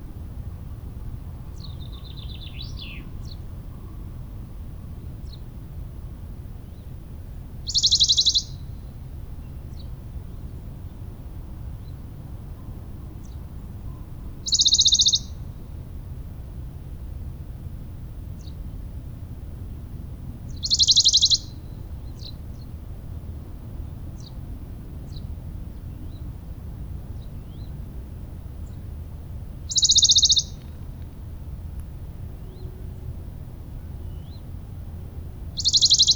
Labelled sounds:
Western Bonelli's Warbler (Phylloscopus bonelli)
- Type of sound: song